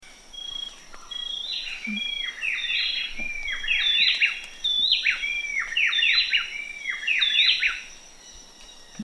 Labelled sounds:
Moustached Wren (Pheugopedius genibarbis)
- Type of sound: song
- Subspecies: genibarbis
- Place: Taquara - Belmonte, Bahia, Brazil
- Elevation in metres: 220
- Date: 2012-05-10 06:00
- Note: FNJV 29819 - Casa da Floresta